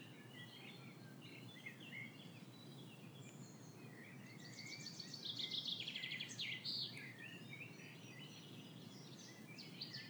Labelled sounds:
Eurasian Blackcap (Sylvia atricapilla)